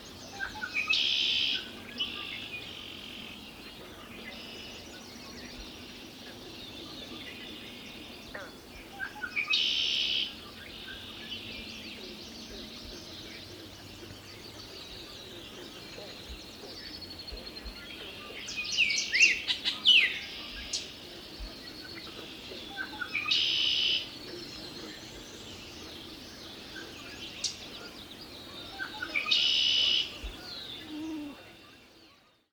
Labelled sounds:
Red-winged Blackbird (Agelaius phoeniceus)
- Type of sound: call